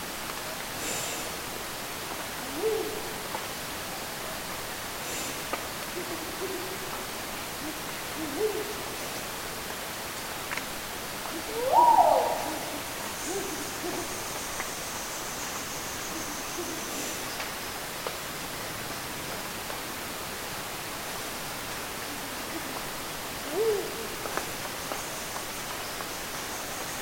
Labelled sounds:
African Wood Owl (Strix woodfordii)
- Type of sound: call